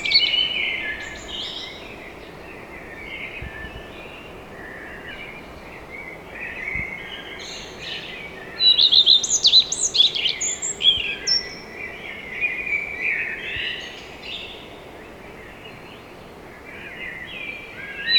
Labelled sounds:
Common Redstart (Phoenicurus phoenicurus)
- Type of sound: song